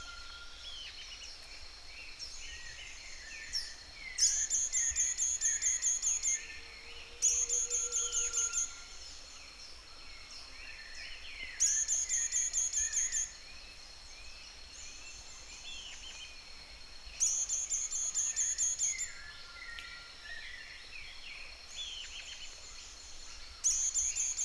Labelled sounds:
White-throated Hummingbird (Leucochloris albicollis)
- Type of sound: song